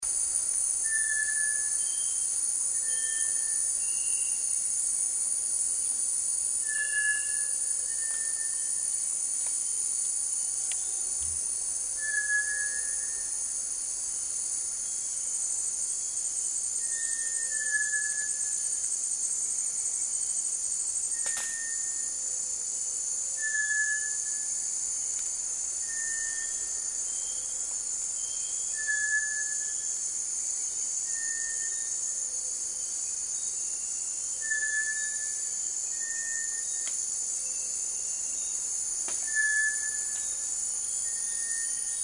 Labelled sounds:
Cinereous Tinamou (Crypturellus cinereus)
- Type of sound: song
- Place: Bosque de los Carpinteros - San Jorge/Morelia, Caquetá, Colombia
- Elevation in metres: 260
- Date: 2021-08-27 18:00